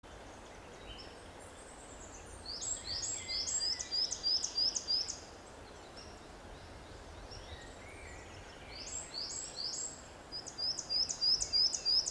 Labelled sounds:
Coal Tit (Periparus ater)
- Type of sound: song
- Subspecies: gaddi
- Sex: male
- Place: Lerik, Ardabil Province, Azerbaijan
- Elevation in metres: 1100
- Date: 2019-04-05 14:30